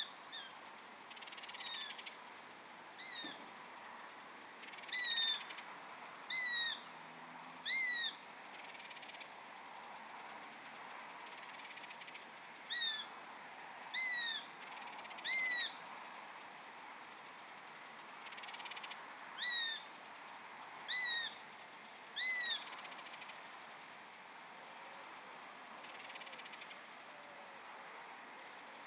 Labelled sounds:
Eurasian Sparrowhawk (Accipiter nisus)
- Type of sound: begging call